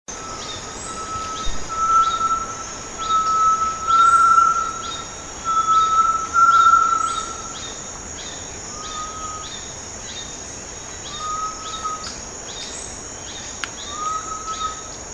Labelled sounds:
Tawny-faced Quail (Rhynchortyx cinctus)
- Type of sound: call, song
- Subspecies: cinctus
- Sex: male
- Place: Altos del Torreón, Altos de Cerro Azul, Panama
- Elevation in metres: 800
- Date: 2014-02-14 17:30
- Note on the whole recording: Bird walking on ground. Recording starts with Great Tinamou, the quail starts calling as the tinamou ends. Complete sequence of calls and song. Starts softly, increases in volume, then decreases at end